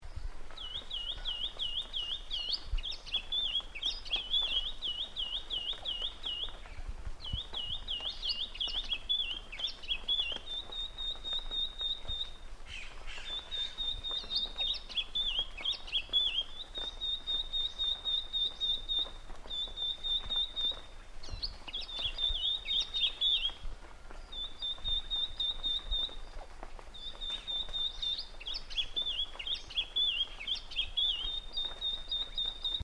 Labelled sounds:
Olivaceous Greenlet (Hylophilus olivaceus)
- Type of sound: call, song
- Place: Villa Rica area, Pasco (Hacienda Carmen), Peru
- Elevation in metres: 1500
- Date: 2008-05-05 07:00